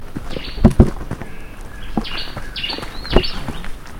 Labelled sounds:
Superciliated Wren (Cantorchilus superciliaris)
- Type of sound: call
- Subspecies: baroni
- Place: Via Achima/Los Corrales, near Reserva Jorupe (sharp S-curve), Macara, Loja, Ecuador
- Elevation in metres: 800
- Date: 2020-02-07 16:35